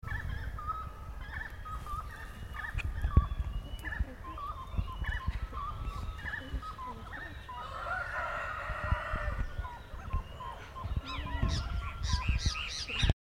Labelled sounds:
Grey-cowled Wood Rail (Aramides cajaneus)
- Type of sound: call
- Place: Iporá, State of Goiás, Brazil
- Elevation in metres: 650
- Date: 2012-07-31 06:35
- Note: Specimen was recorded in Fazenda Tamanduá. I thank Stella K. Moreira and Kelma A. Santos to the help during fieldwork